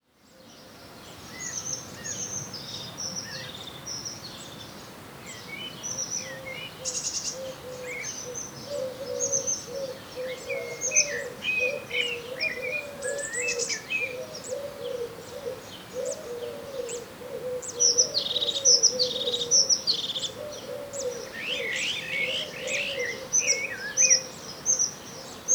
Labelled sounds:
European Crested Tit (Lophophanes cristatus)
- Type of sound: song
- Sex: male
- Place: Luz de Tavira (near Moncarapacho), Tavira, Faro District, Portugal
- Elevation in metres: 0
- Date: 2023-04-23 11:03